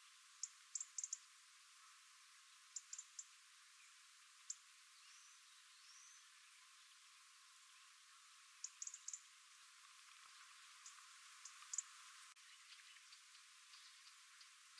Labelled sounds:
European Robin (Erithacus rubecula)
- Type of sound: call